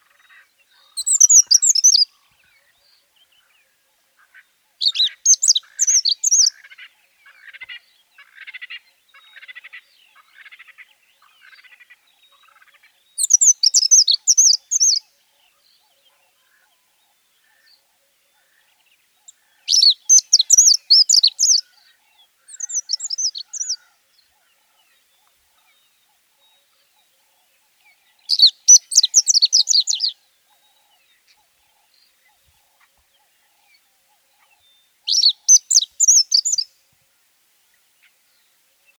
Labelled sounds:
Foxy Lark (Calendulauda alopex)
- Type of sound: song